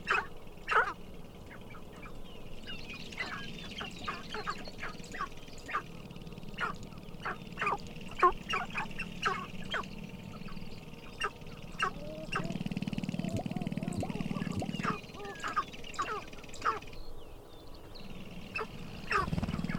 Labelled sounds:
Sharp-tailed Grouse (Tympanuchus phasianellus)